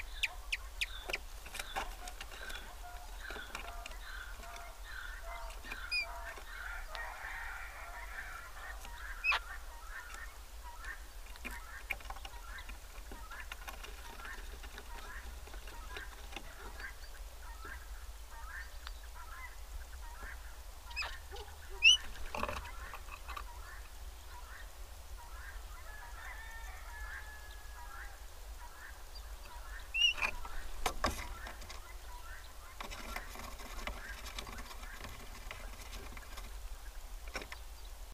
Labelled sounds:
Black-winged Kite (Elanus caeruleus)